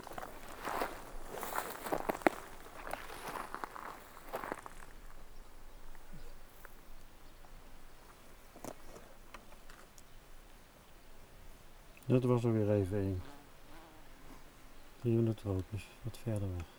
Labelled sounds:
Apulian Stone Grasshopper (Prionotropis appula)
- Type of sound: calling song
- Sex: male
- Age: adult
- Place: Basilicata, Lago di Acerenza;, loc 1, Italy
- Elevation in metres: 1
- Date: 2010-06-12 16:56